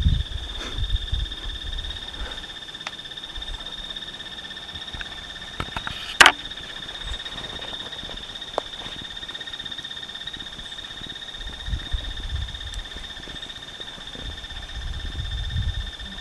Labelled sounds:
Santa Marta Tapaculo (Scytalopus sanctaemartae)
- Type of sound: song